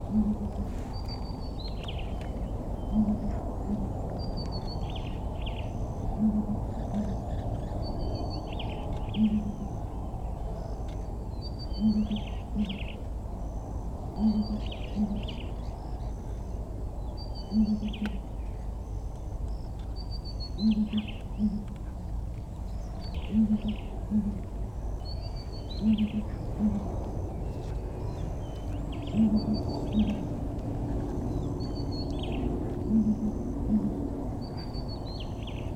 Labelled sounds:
Southern Ground Hornbill (Bucorvus leadbeateri)
- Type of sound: call
- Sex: male
- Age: adult
- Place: Maruleng (near Mica), Mopani, Limpopo, South Africa
- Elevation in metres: 420
- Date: 2021-11-23 17:00
- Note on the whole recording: Single male calling from the top of a dead tree. No other members of the flock seen